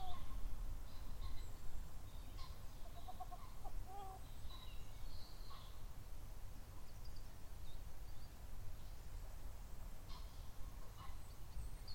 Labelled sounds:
Common Pheasant (Phasianus colchicus)
- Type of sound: call